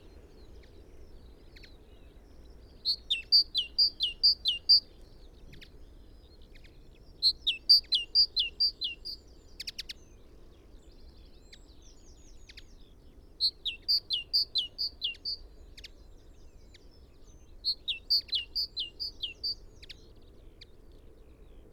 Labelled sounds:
Great Tit (Parus major)
- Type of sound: song
- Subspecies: newtoni
- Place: Ryedale District, (near Helperthorpe), North Yorkshire, England, United Kingdom
- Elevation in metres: 80
- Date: 2019-04-16 07:50